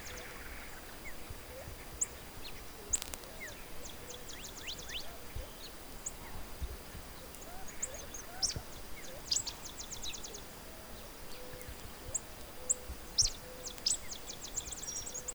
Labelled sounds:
Botteri's Sparrow (Peucaea botterii)
- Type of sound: song